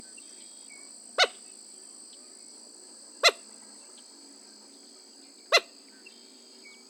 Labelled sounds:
Common Gallinule (Gallinula galeata)
- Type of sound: call
- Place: TM Goodwin WMA, Brevard County, Florida, United States
- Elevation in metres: 10
- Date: 2017-03-07 07:30
- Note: Bird was feeding in a marsh